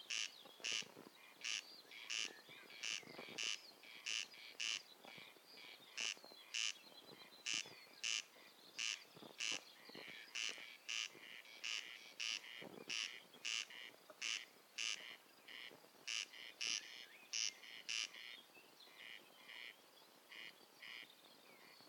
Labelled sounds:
Corn Crake (Crex crex)
- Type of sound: song